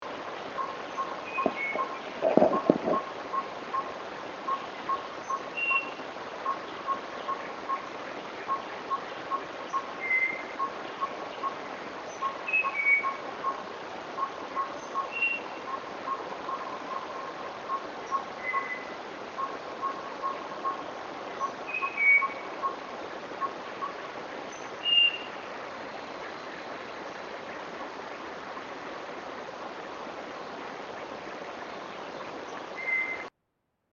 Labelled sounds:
Brown-chested Alethe (Chamaetylas poliocephala)
- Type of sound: song
- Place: Karura Forest (nr Sharky's Gate) Nairobi, Kenya
- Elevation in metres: 1600
- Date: 2015-10-25 10:30
- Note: Played-back previous recording